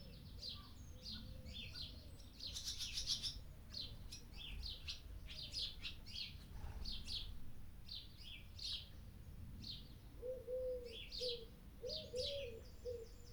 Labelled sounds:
Barn Swallow (Hirundo rustica)
- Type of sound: call, flight call
- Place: Ryedale District (near Helperthorpe), North Yorkshire, England, United Kingdom
- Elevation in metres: 80
- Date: 2017-05-07 06:59